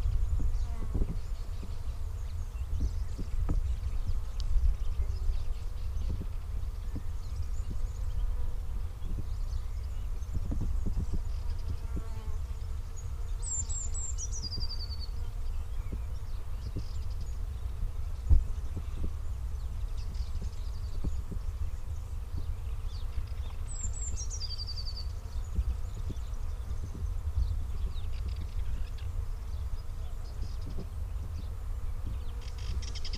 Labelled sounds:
Eurasian Blue Tit (Cyanistes caeruleus)
- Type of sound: song